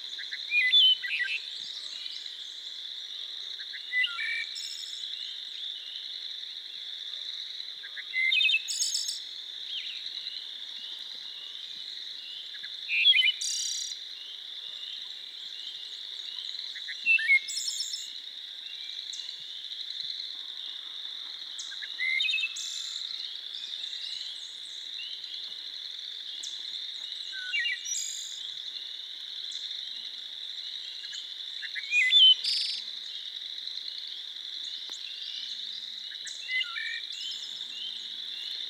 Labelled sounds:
Wood Thrush (Hylocichla mustelina)
- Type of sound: song